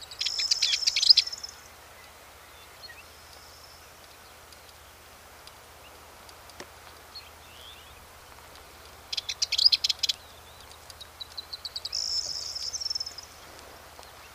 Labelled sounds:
Rüppell's Warbler (Curruca ruppeli)
- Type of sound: song